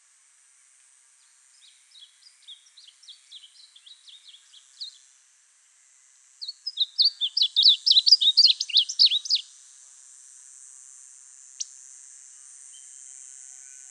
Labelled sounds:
Varied Bunting (Passerina versicolor)